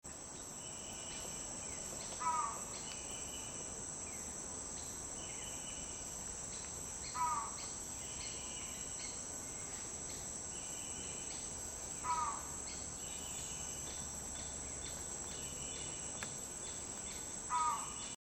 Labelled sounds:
Broad-billed Motmot (Electron platyrhynchum)
- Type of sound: song
- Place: Pipeline Road, Colon, Panama
- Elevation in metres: 100
- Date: 2013-04-03 09:00
- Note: bird singing from canopy